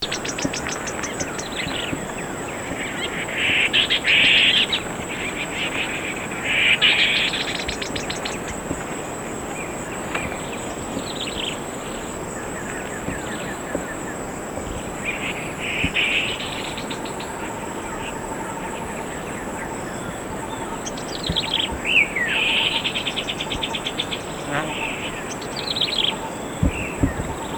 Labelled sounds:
Chestnut-capped Babbler (Timalia pileata)
- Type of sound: call
- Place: Cát Tiên National Park, Vietnam
- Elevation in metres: 130
- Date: 2000-04-17